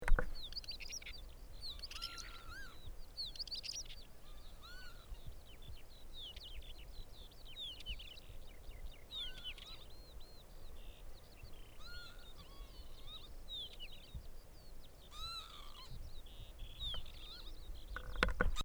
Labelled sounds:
Northern Wheatear (Oenanthe oenanthe)
- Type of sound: song
- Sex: male
- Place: Shetland Islands, Scotland, United Kingdom
- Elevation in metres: 30
- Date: 2019-05-08 06:15
- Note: Song from bird at edge of territory (rival male nearby)